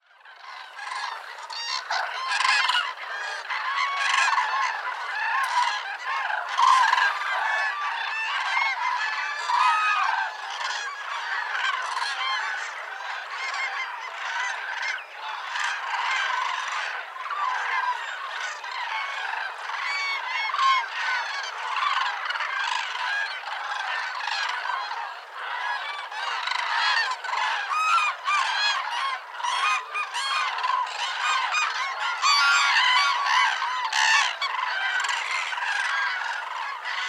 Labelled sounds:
Common Crane (Grus grus)
- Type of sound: call, duet, song
- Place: Skåne: Pulken, Sweden
- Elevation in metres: 0
- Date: 2024-04-08 17:00